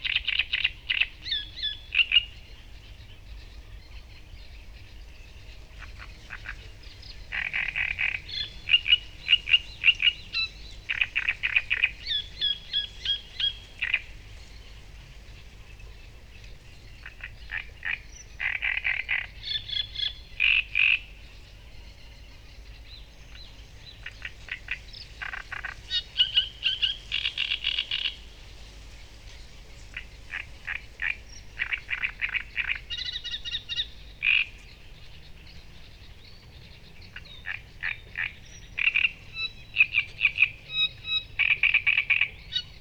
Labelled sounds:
Great Reed Warbler (Acrocephalus arundinaceus)
- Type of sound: song